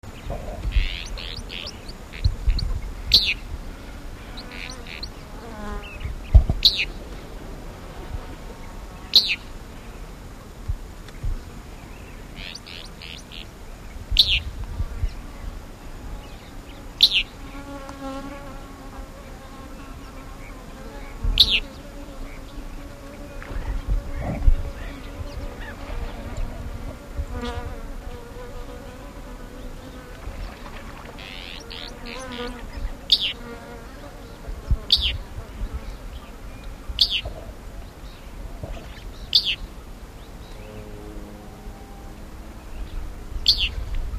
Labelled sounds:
Black-backed Water Tyrant (Fluvicola albiventer)
- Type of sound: song
- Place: Curaçá, Bahia, Brazil
- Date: 1997-07-01